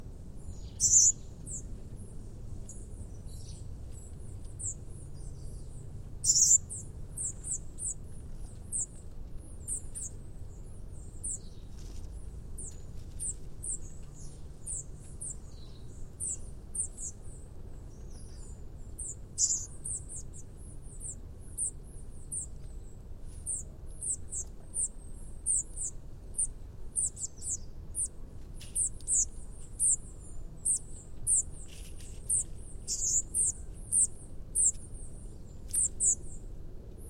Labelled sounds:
Golden-browed Warbler (Basileuterus belli)
- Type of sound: call
- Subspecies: bateli
- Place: Mex DF entrance Desierto de los Leones, Mexico
- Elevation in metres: 2900
- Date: 2016-07-28 09:30
- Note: wildtronics mono amplified handled, DR05 Typical calls starting the recording followed by high pitch calls I am guessing are fledging calls, I seen three birds togeher but I cannot seen any fledging begging actitud